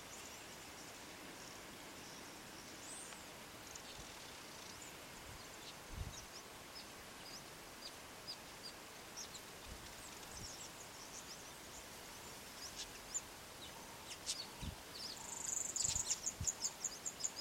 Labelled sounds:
Red-collared Widowbird (Euplectes ardens)
- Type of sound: call